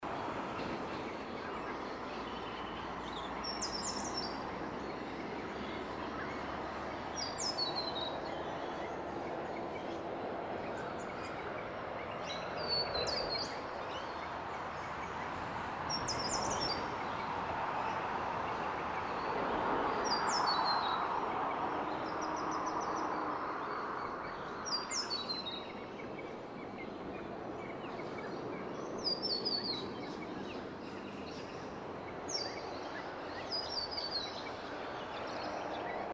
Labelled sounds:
Scarlet Myzomela (Myzomela sanguinolenta)
- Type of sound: song
- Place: Mount Molloy, Queensland, Australia
- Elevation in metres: 400
- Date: 2015-08-18 06:00
- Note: Habitat: Bush